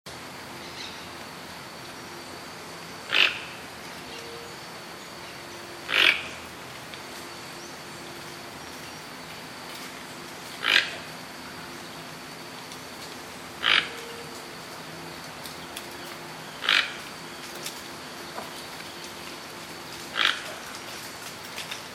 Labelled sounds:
Toco Toucan (Ramphastos toco)
- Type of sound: song
- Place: Terezópolis de Goiás, Fazenda Santa Branca Ecoturismo, Goiás, Brazil
- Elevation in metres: 800
- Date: 2017-08-04 09:54